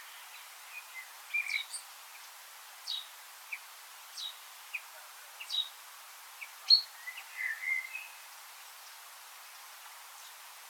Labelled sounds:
Eurasian Blackcap (Sylvia atricapilla)
- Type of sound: song